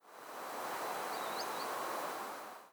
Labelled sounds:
Green Sandpiper (Tringa ochropus)
- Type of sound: flight call, nocturnal flight call
- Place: Monument A Georges Brugmann (near Jette), Bruxelles, Belgium
- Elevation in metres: 40
- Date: 2019-08-30 05:43
- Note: NFC, nocmig recording